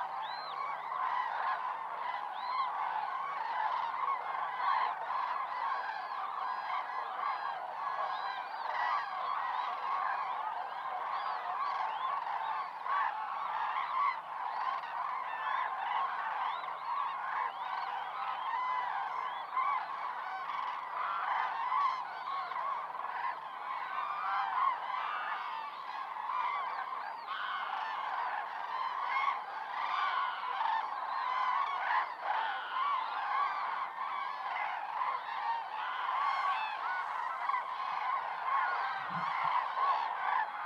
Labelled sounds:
Common Crane (Grus grus)